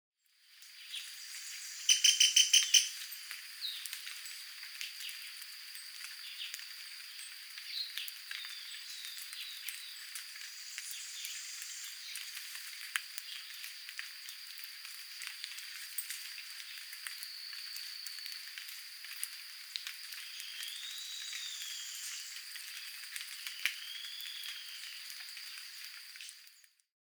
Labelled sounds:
Scale-crested Pygmy Tyrant (Lophotriccus pileatus)
- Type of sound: call, song
- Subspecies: squamaecrista
- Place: Mindo (near San Carlos), San Miguel de los Bancos, Pichincha, Ecuador
- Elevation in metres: 1400
- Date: 2021-12-19 07:30
- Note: Two individuals were vocalising frequently, but the second bird is only audible in the background of this recording, presumably they were a pair. This recording shows a single burst of loud calls and then two song phrases from the more distant bird. Same pair of birds as in recordings XC697859 and XC697860. Editing: 0-1800 Hz was deamplified using a FFT filter and the recording was normalised to -3 dB. In addition, a 1.5 second fade in/out was added